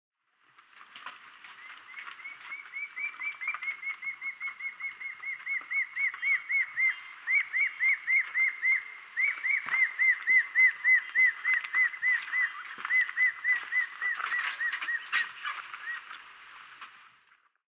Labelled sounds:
Spotted Thick-knee (Burhinus capensis)
- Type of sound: call
- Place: Halali camp, Etosha National Park, Namibia
- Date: 2016-11-13 20:00